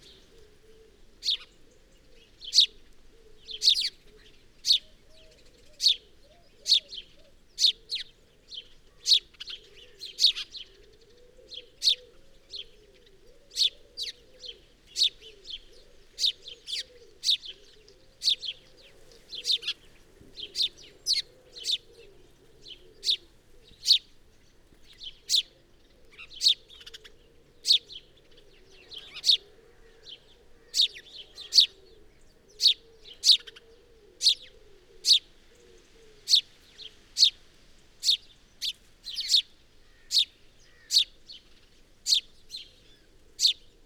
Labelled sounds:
House Sparrow (Passer domesticus)
- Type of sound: call
- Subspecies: domesticus
- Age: adult
- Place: Ryedale District (near Helperthorpe), North Yorkshire, England, United Kingdom
- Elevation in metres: 80
- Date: 2022-09-01 06:30
- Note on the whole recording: House sparrow call ... not edited ... background noise